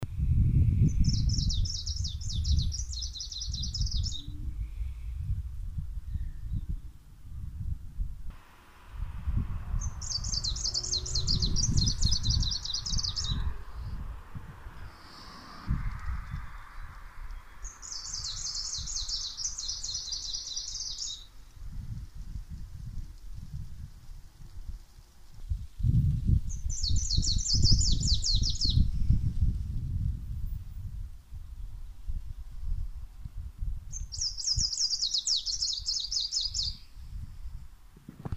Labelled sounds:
Greenish Warbler (Phylloscopus trochiloides)
- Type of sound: song
- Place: Gmina Suchy Las (near Suchy Las), Poznański, wielkopolskie, Poland
- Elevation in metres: 120
- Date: 2017-06-11 11:30